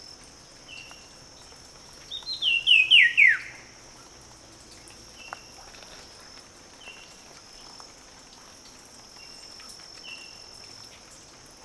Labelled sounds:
Sumichrast's Wren (Hylorchilus sumichrasti)
- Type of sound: song
- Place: Santa María Jacatepec, Oaxaca, Mexico
- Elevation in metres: 100
- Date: 2019-01-14 13:35
- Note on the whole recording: Recorded at a range of about 8 meters in a limestone outcropping shortly after it stopped raining. Sounds from a camera and a human voice are also audible. Equipment: Sony PCM-M10 recorder and a Sennheiser ME67 microphone. Edits: trimmed